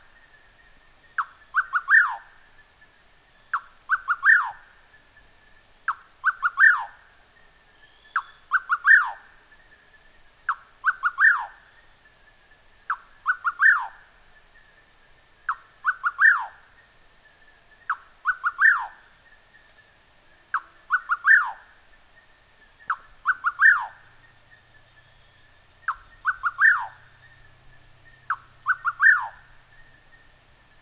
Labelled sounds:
Rufous Nightjar (Antrostomus rufus)
- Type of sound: song